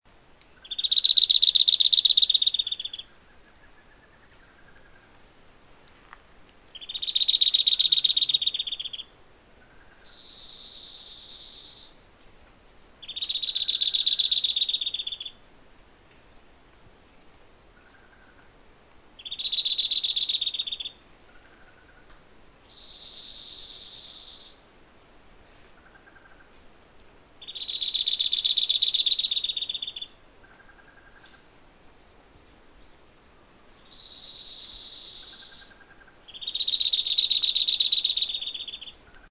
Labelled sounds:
Scalloped Antbird (Myrmoderus ruficauda)
- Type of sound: song
- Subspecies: ruficauda
- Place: Salto da Divisa, state of Minas Gerais, Brazil
- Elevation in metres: 200
- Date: 2010-06-19 15:17